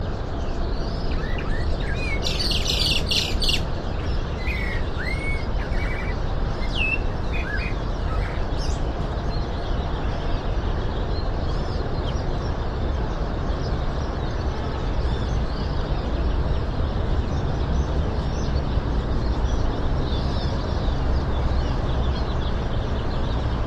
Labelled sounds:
Social Flycatcher (Myiozetetes similis)
- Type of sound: song
- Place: Centro administrativo colonia diezmo, Colima, Colima, Colima, Mexico
- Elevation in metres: 600
- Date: 2016-05-18 06:30
- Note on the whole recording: wildtronics mono amplifyed and tascam dr05 parking of the centro administrativo